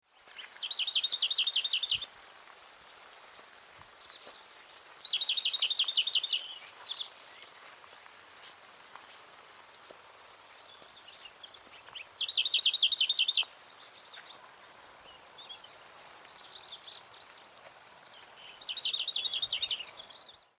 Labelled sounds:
Lesser Whitethroat (Curruca curruca)
- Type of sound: song
- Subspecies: blythi
- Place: Ivolginskiy rayon, Buryatia, Russian Federation
- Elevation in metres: 500
- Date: 2010-05-26 10:00